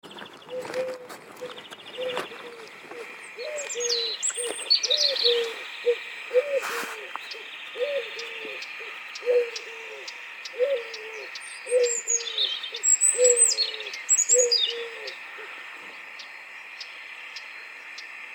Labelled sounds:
Eurasian Collared Dove (Streptopelia decaocto)
- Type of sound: call
- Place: Bobingen / Schwettinger -in Bayern, Germany
- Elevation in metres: 516
- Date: 2019-04-17 08:00
- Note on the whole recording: village-habitat ...in house settlement near farmland place: (( KUSApoleEASTsettlemenKIDS-AT ))